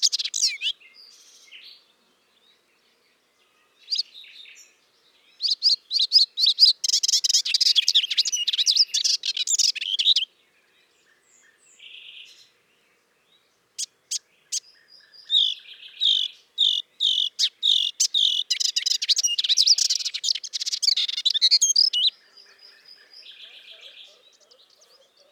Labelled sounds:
Melodious Warbler (Hippolais polyglotta)
- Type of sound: song